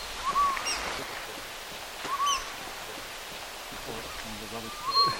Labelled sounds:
Barred Dove (Geopelia maugeus)
- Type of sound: call
- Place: Wetar Island, Indonesia
- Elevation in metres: 190
- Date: 2014-10-11 09:00